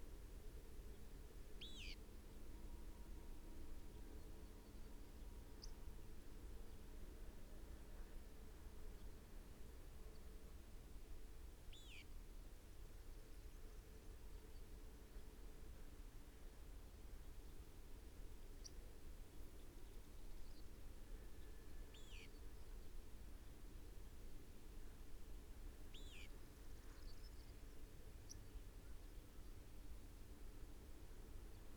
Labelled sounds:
Corn Bunting (Emberiza calandra)
- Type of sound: call